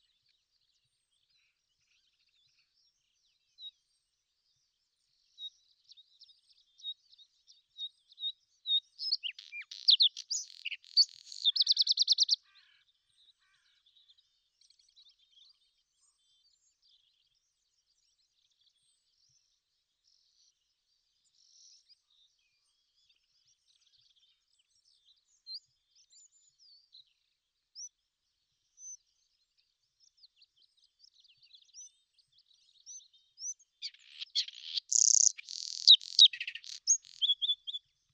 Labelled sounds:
Bluethroat (Luscinia svecica)
- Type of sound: song